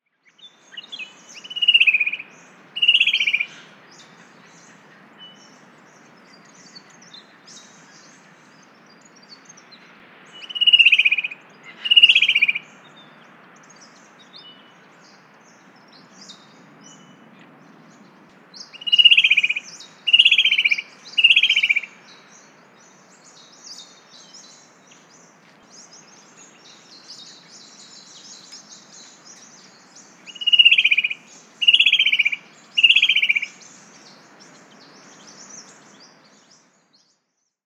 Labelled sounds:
Fan-tailed Cuckoo (Cacomantis flabelliformis)
- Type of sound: song
- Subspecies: flabelliformis
- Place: Cheynes Beach Caravan Park, Western Australia, Australia
- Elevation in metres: 30
- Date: 2017-07-26 07:30